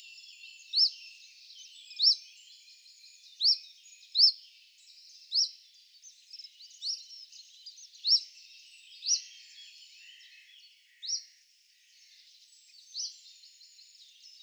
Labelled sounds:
Common Chiffchaff (Phylloscopus collybita)
- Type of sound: call
- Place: bois de Feuguerolles (near Feuguerolles-Bully), Calvados, Normandy, France
- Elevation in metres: 60
- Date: 2024-03-30 10:16